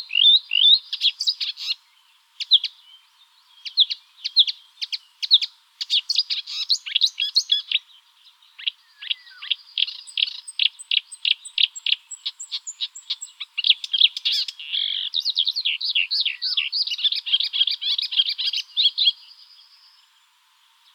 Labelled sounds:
Marsh Warbler (Acrocephalus palustris)
- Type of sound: song